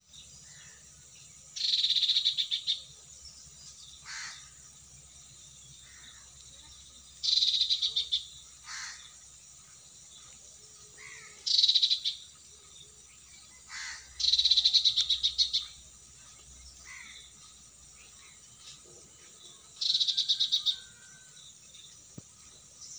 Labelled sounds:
Common Iora (Aegithina tiphia)
- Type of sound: call
- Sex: female, male
- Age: adult
- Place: My House, Ranvi, Ratnagiri, Maharashtra, India
- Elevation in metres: 130
- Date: 2022-10-06 08:30